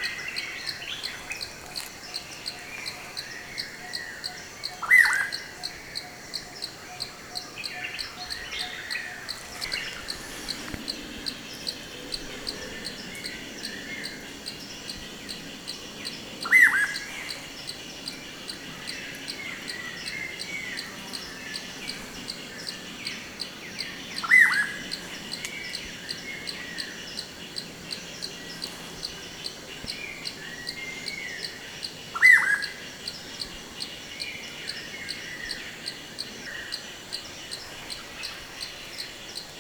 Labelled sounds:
Bar-bellied Pitta (Hydrornis elliotii)
- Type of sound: song